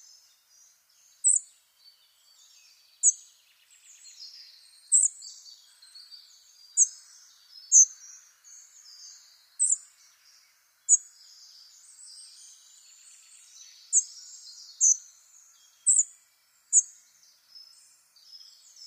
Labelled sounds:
Spotted Flycatcher (Muscicapa striata)
- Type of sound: song